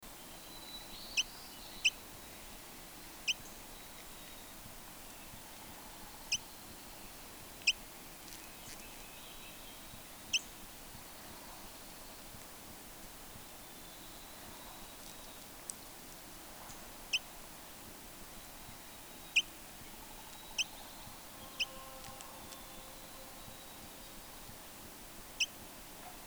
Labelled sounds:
Red Crossbill (Loxia curvirostra)
- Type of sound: call
- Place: Blowout Pass, Rio Grande Co., Colorado, United States
- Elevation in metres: 3600
- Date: 2012-07-03 07:00
- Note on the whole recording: natural vocalization; 'chitter' calls from the same bird as in XC188777, given while perched